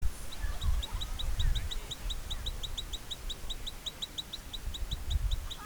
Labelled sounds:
Collared Bush Robin (Tarsiger johnstoniae)
- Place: Mt. Shihmen Trail, Taroko National Park, Taiwan
- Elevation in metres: 3150
- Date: 2011-06-05 16:43